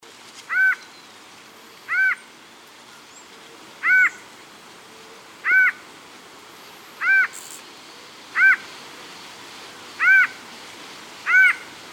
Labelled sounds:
Variable Antshrike (Thamnophilus caerulescens)
- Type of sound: call
- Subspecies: paraguayensis
- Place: Brazil Aquidauana, MS. Road to Barra Mansa, Brazil
- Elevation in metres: 174
- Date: 2000-01-11